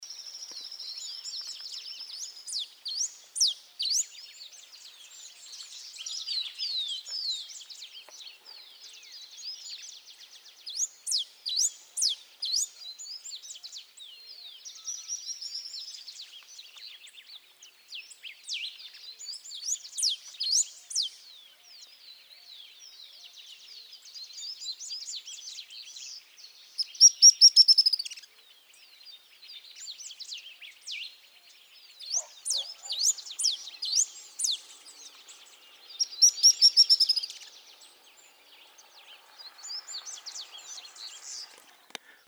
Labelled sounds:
Blue-and-yellow Tanager (Rauenia bonariensis)
- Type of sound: song
- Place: Presa near Comarapa, Santa Cruz, Bolivia
- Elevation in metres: 1700
- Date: 2012-12-31 06:00
- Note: Natural song from a male singing from dead branches in the top of a small tree (8m up) in deciduous woodland near edge of reservoir